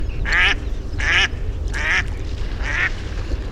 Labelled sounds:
Mallard (Anas platyrhynchos)
- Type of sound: flight call
- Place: Kibbutz Ein Hamifratz Fish ponds, Israel
- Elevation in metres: 0
- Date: 2019-04-08 09:30